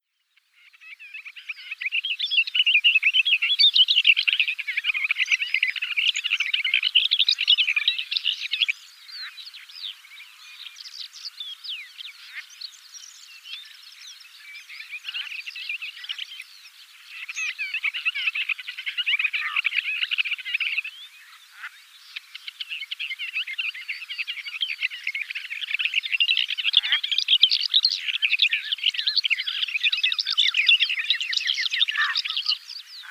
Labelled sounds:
Booted Warbler (Iduna caligata)
- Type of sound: call, song
- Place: Temirastau lake, Aqmola province, Kazakhstan
- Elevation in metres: 320
- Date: 2013-05-15 09:00